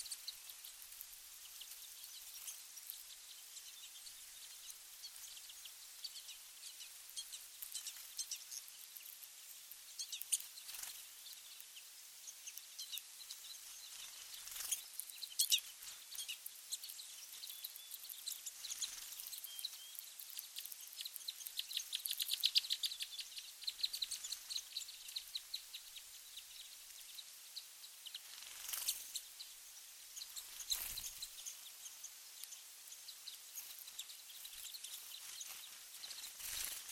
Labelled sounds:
Red Crossbill (Loxia curvirostra)